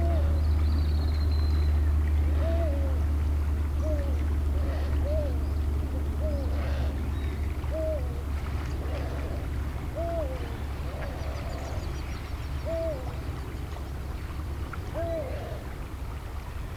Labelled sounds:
Eurasian Eagle-Owl (Bubo bubo)